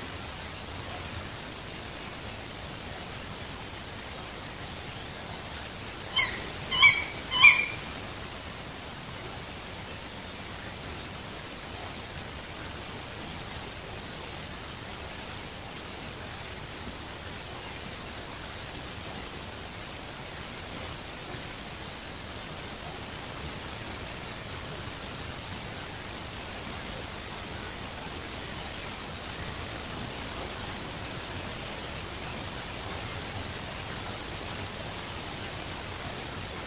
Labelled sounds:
Tawny Owl (Strix aluco)